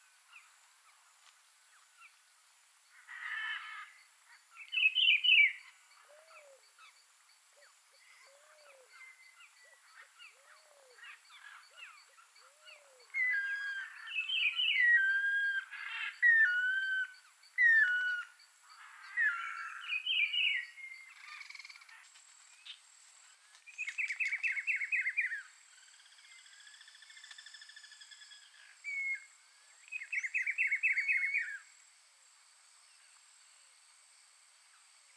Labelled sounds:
Rufous-browed Peppershrike (Cyclarhis gujanensis)